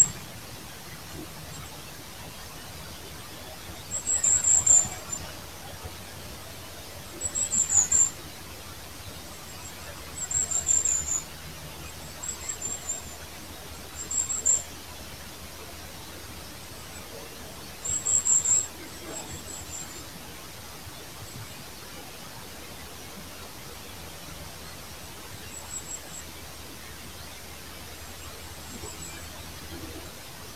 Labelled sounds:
Goldcrest (Regulus regulus)
- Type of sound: call